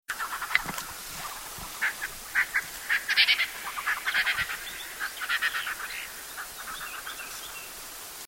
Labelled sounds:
Red-billed Spurfowl (Pternistis adspersus)
- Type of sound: call
- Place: Erongo, Namibia
- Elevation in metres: 1200
- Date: 2009-11-14 05:37